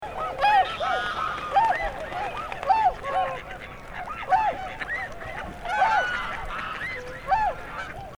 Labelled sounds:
Tundra Swan (Cygnus columbianus)
- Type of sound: call
- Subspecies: bewickii
- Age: adult
- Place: Stroud District, Gloucestershire, England, United Kingdom
- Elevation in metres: 10
- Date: 2021-12-22 09:30
- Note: Calls from members of flock of 60+ birds